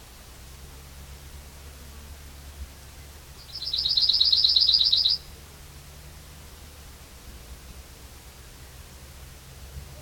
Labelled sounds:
Cirl Bunting (Emberiza cirlus)
- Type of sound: song